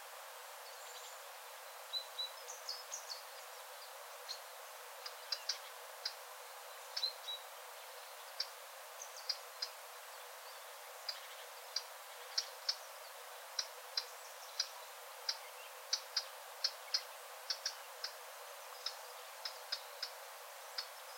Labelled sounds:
Eurasian Blackcap (Sylvia atricapilla)
- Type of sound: alarm call